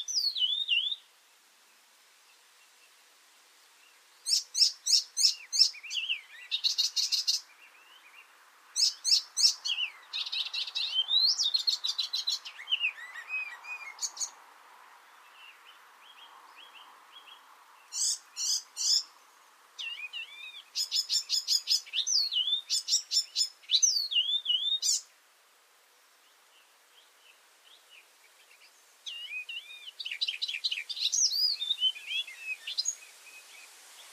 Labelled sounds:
Icterine Warbler (Hippolais icterina)
- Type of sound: song